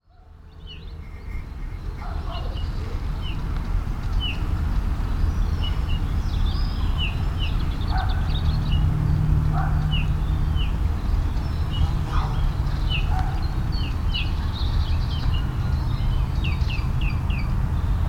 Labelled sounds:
Eurasian Bullfinch (Pyrrhula pyrrhula)
- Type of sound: call, subsong
- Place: Haddon's Pits, Luccombe, Isle of Wight, England, United Kingdom
- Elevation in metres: 90
- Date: 2024-04-14 10:15